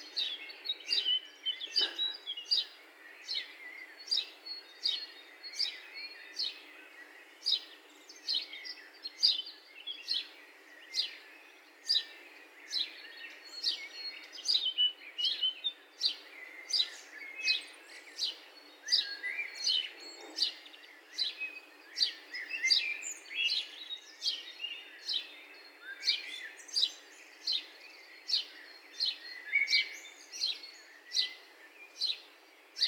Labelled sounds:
House Sparrow (Passer domesticus)